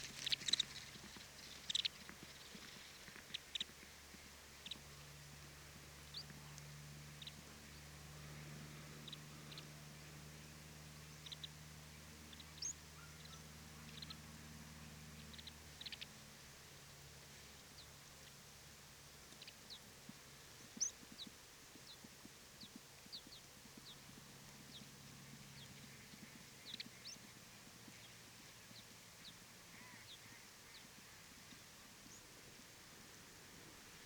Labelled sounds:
Lapland Longspur (Calcarius lapponicus)
- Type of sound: flight call
- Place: Marck, Hauts-de-France, France
- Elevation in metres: 0
- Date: 2021-10-16 08:00